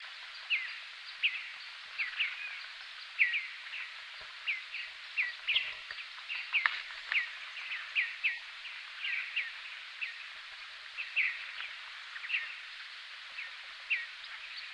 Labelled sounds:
Western Bluebird (Sialia mexicana)
- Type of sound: song
- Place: Mount Laguna, CA, United States
- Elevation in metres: 1400
- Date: 2007-02-21 08:30
- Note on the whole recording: ID certainty 100%. (Archiv. tape 501 side A track 84 seq. A)